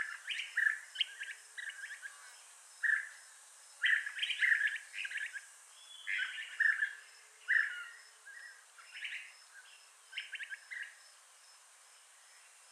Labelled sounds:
Brown-crested Flycatcher (Myiarchus tyrannulus)